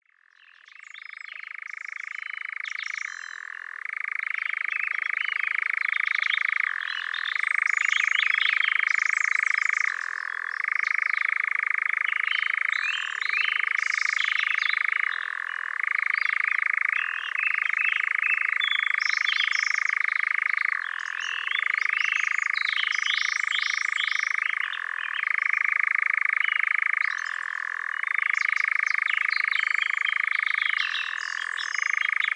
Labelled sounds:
European Nightjar (Caprimulgus europaeus)
- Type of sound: song
- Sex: male
- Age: adult
- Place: Paimpont, la Roncière, France
- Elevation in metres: 180
- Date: 2023-06-17 05:26
- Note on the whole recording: Inside a piece of forest, will be soon shaved to crop corn